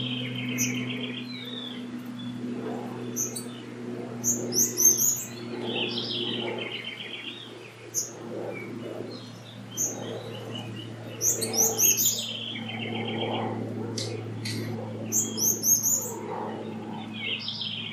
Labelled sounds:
Crowned Slaty Flycatcher (Griseotyrannus aurantioatrocristatus)
- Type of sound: song